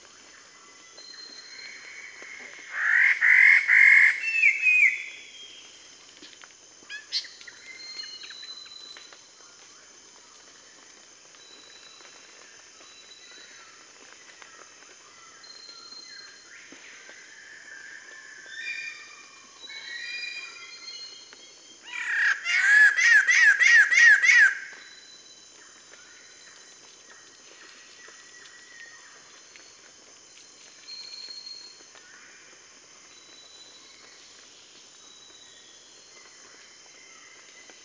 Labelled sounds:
Standardwing (Semioptera wallacii)
- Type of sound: song